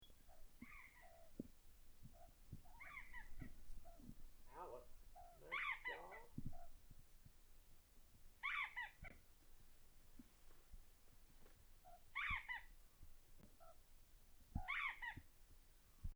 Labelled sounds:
Australian Owlet-nightjar (Aegotheles cristatus)
- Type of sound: call
- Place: Willow Springs, South Australia, Australia
- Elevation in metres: 650
- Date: 2017-05-14 06:00
- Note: Call from roost hollow just after dawn